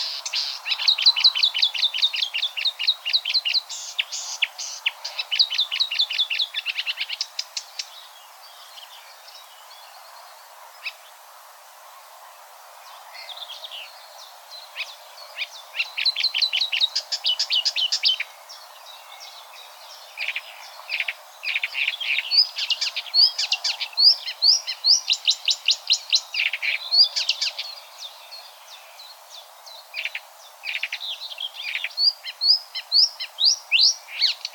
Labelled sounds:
Marsh Warbler (Acrocephalus palustris)
- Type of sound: song